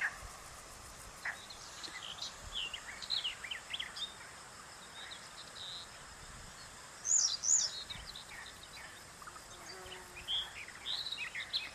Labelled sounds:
Western Yellow Wagtail (Motacilla flava)
- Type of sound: song